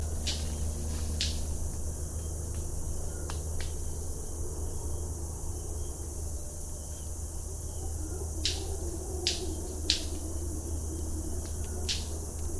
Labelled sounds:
White-collared Manakin (Manacus candei)
- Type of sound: call
- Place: Ixhuatlan del Sureste, Veracruz, Mexico
- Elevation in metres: 30
- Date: 2015-07-16 09:30